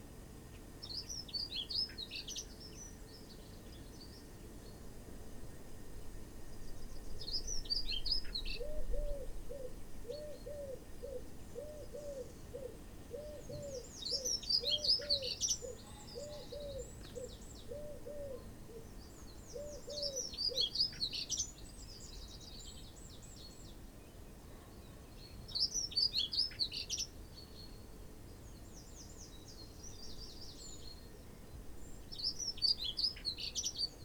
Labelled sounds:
Dunnock (Prunella modularis)
- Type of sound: song
- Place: Ryedale District (near Helperthorpe), North Yorkshire, England, United Kingdom
- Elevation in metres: 80
- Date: 2017-03-18 05:50
- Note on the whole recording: Dunnock song ... not filtered ... Olympus LS 11 integral mics ... background noise ... recorded on top of the LPG tank hence the soundtrack that comes behind the song